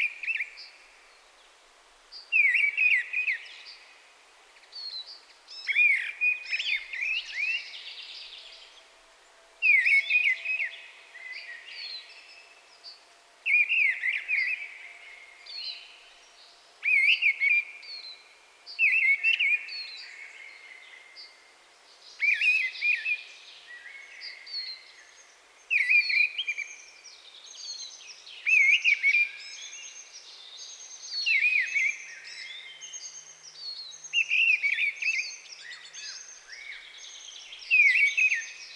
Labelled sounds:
Mistle Thrush (Turdus viscivorus)
- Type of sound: song